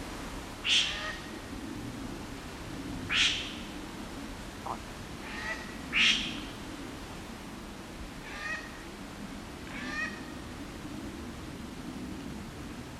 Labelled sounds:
Black-collared Jay (Cyanolyca armillata)